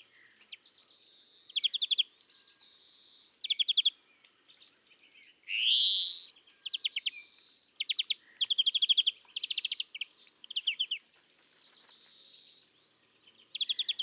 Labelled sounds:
European Greenfinch (Chloris chloris)
- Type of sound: song